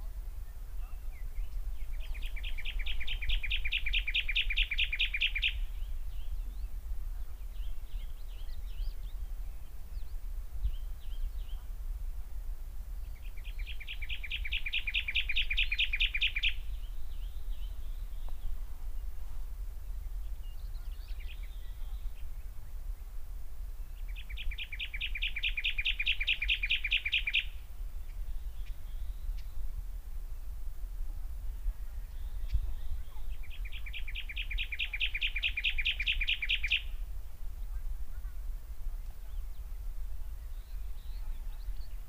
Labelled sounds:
Bangwa Forest Warbler (Bradypterus bangwaensis)
- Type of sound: song